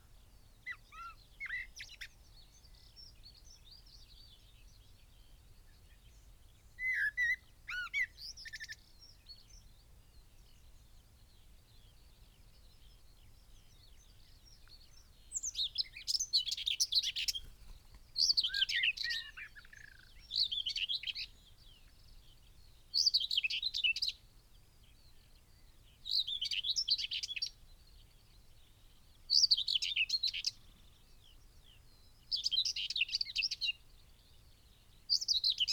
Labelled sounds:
Common Whitethroat (Curruca communis)
- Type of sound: song
- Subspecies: communis
- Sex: male
- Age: adult
- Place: Ryedale District (near Helperthorpe), North Yorkshire, England, United Kingdom
- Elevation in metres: 80
- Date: 2022-05-31 06:00
- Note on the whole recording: Whitethroat song ... dpa 4060s clipped to bag to Zoom H5 ... unattended time edited from extended recording ... background noise ... bird often off visiting other song posts ... occasional flight song